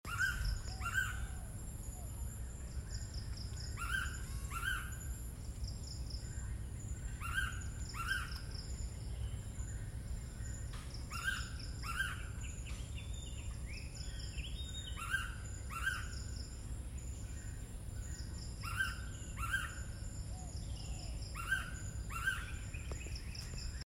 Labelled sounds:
Blue-winged Pitta (Pitta moluccensis)
- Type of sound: song
- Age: adult
- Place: Pulau Ubin (near Singapore), Singapore
- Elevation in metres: 0
- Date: 2021-06-23 18:00
- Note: One bird seen perched in a tree about 10m above the ground, actively calling. At least 2 other Blue-winged Pittas were also heard calling in the vicinity